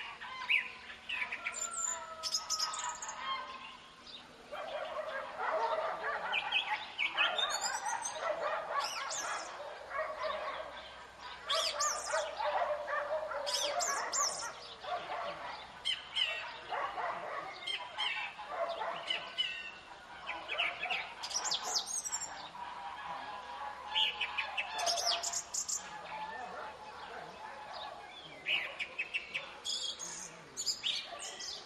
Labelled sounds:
Song Thrush (Turdus philomelos)
- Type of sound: song